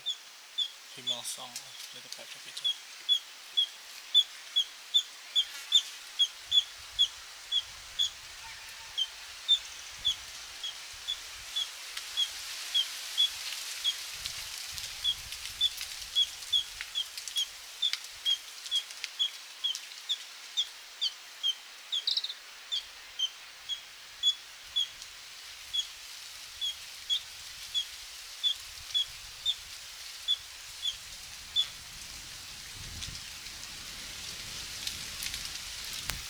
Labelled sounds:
Little Pied Flycatcher (Ficedula westermanni)
- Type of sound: call, song
- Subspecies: hasselti
- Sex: female
- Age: adult
- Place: Pasirjambu, Bandung Regency, West Java, Indonesia
- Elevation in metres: 2200
- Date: 2023-10-05 09:00
- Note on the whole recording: Female song, from a very cute individual that insisted to be recorded and photographed. High pass filter at 2000hz 12db, noise reduction 3dB, normalized to -3dB